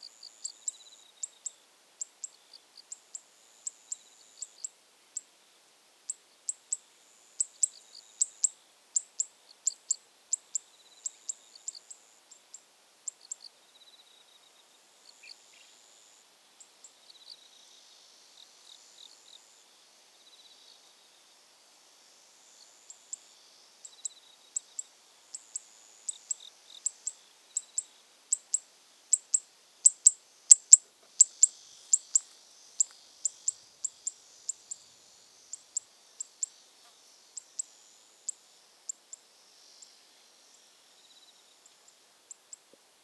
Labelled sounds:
Zitting Cisticola (Cisticola juncidis)
- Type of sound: song